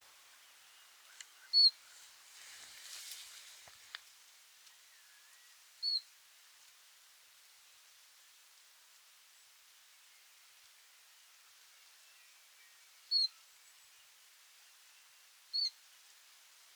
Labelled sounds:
Common Chiffchaff (Phylloscopus collybita)
- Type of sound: call
- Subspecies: tristis
- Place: Schiermonnikoog, Schiermonnikoog, Friesland, Netherlands
- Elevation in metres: 0
- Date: 2014-10-14 15:00
- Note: Typical grey tristis. Black legs/feet & bill. Whitish underparts, supercilium and rather clear wingbar